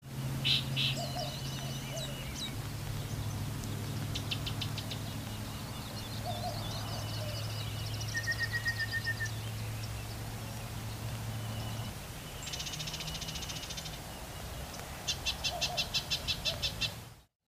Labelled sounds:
Yellow-breasted Chat (Icteria virens)
- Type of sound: song
- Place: Neals Lodges, Concan, TX, United States
- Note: Some of the longer pauses were edited out